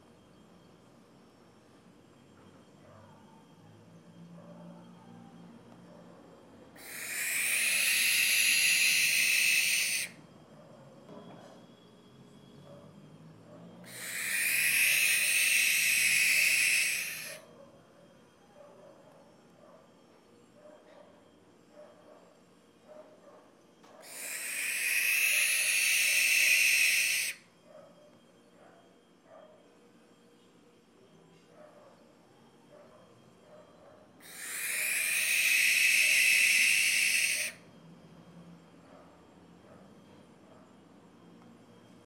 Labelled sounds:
American Barn Owl (Tyto furcata)
- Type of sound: alarm call